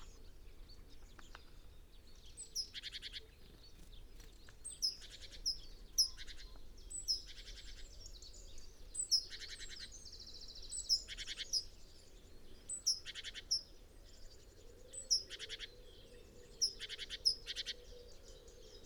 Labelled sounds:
Great Tit (Parus major)
- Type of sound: call
- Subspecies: newtoni
- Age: adult
- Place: Ryedale District (near West Lutton), North Yorkshire, England, United Kingdom
- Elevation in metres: 100
- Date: 2022-03-27 08:14